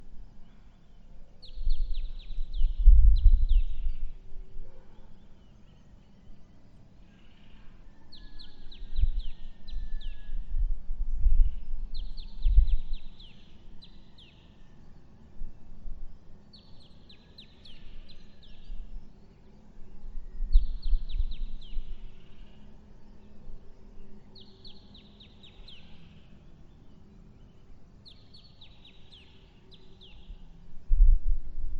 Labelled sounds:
Amethyst Sunbird (Chalcomitra amethystina)
- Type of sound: call
- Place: Kolwezi, Kolwezi, Katanga, Congo (Democratic Republic)
- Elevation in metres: 1500
- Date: 2017-11-08 08:00
- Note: Recording not significantly modified. Residential/rural scrubland and gardens